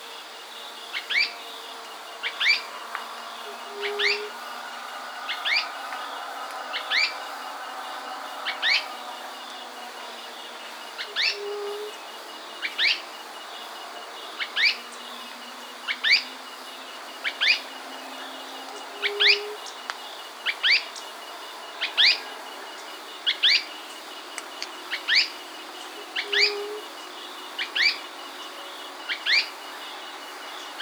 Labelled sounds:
Azara's Spinetail (Synallaxis azarae)
- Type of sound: song